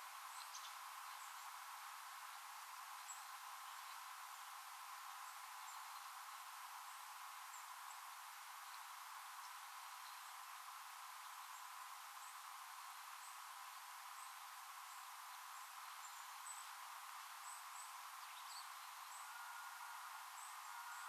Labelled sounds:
Eurasian Blue Tit (Cyanistes caeruleus)
- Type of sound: alarm